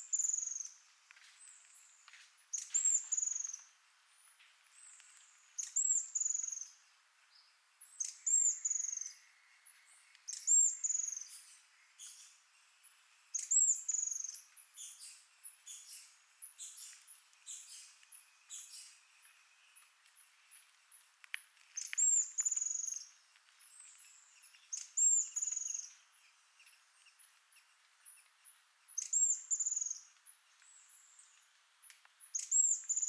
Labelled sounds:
Ashy-headed Tyrannulet (Phyllomyias cinereiceps)
- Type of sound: song